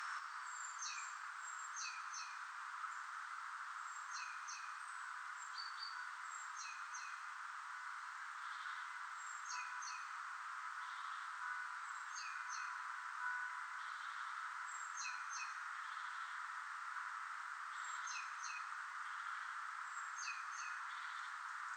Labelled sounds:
Great Tit (Parus major)
- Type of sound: call
- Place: Augsburg, Siebenbrunn-Süd north, Germany
- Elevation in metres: 500
- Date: 2016-09-13 07:30